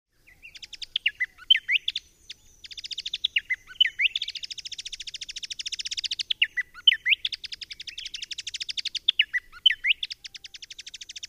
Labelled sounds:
Archbold's Newtonia (Newtonia archboldi)
- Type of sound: song
- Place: Ifaty spiny forest, Toliara, Madagascar
- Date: 2012-10-17 07:00